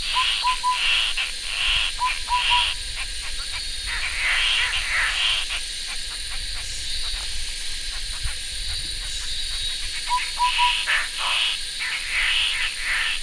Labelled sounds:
Fluffy-backed Tit-Babbler (Macronus ptilosus)
- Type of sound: song